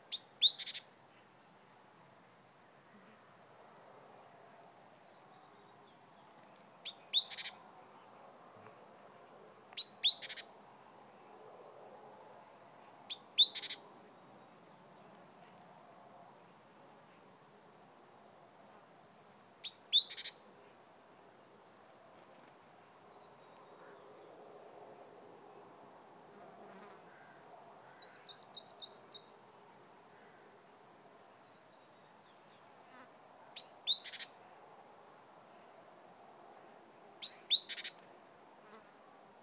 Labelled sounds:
Great Tit (Parus major)
- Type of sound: call